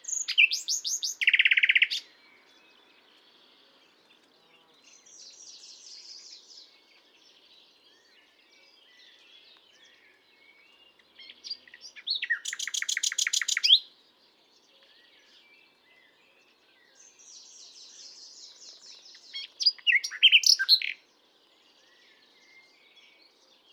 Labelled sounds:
Common Nightingale (Luscinia megarhynchos)
- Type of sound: song